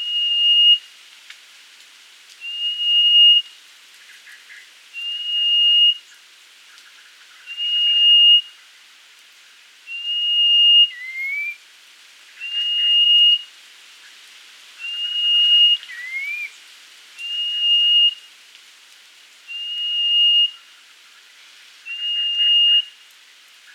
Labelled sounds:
Winifred's Warbler (Scepomycter winifredae)
- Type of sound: call